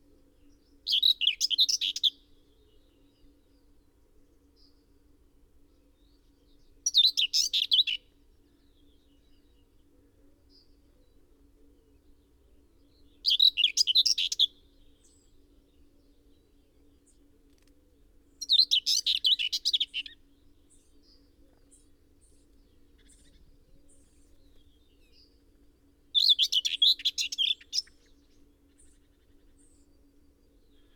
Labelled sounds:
Common Whitethroat (Curruca communis)
- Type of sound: song